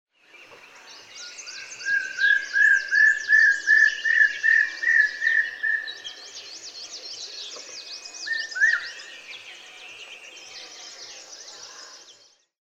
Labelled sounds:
Large Hawk-Cuckoo (Hierococcyx sparverioides)
- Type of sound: call
- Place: Shilong - Cherrapunjee rd, Meghalaya, India
- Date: 2018-03-28 08:00